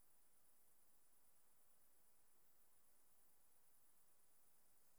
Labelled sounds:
Great Green Bush-cricket (Tettigonia viridissima)
- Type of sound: calling song
- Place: Andalusia, Granada, Mairena, Apartamentos El Cabo, Spain
- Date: 2022-07-07 22:00